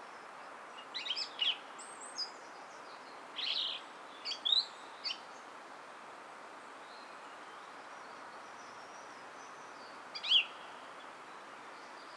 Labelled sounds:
Song Thrush (Turdus philomelos)
- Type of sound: song